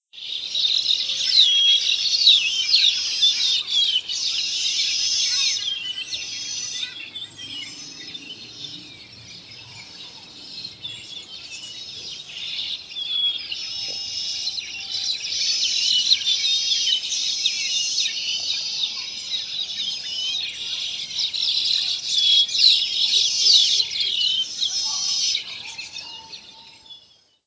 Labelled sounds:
Baya Weaver (Ploceus philippinus)
- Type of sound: call, song
- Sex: female, male
- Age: adult, juvenile
- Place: Kanhangad, Kasaragod, Kerala, India
- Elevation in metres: 3
- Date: 2020-05-17 17:30
- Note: Habitat: Paddyfield, 2m above ground Behaviour: Mass feeding Sex: A male is singing. majority of other are females